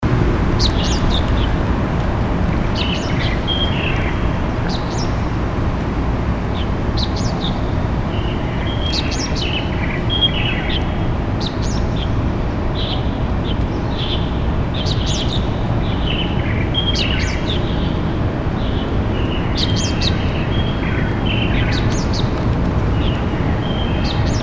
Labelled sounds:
Black Bulbul (Hypsipetes leucocephalus)
- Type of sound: song
- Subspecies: nigerrimus
- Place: National Taiwan Normal University Library, Taipei, Taiwan
- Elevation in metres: 10
- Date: 2008-03-19